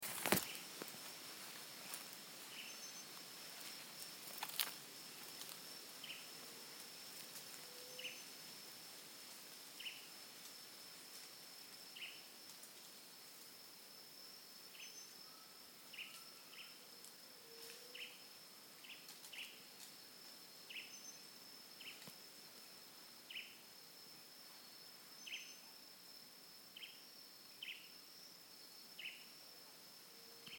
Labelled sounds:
Fawn-breasted Wren (Cantorchilus guarayanus)
- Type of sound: call
- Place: Transpantaneira, Mato Grosso, Brazil
- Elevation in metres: 110
- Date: 2018-08-26 17:00
- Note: Any help?